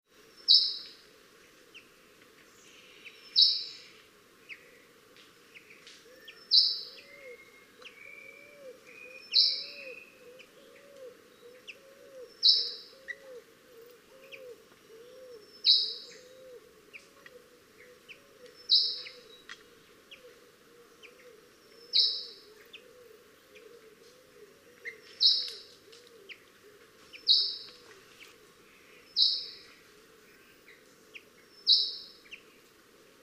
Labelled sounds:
Striated Starling (Aplonis striata)
- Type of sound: call
- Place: Ouvea, New Caledonia, France
- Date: 2009-06-29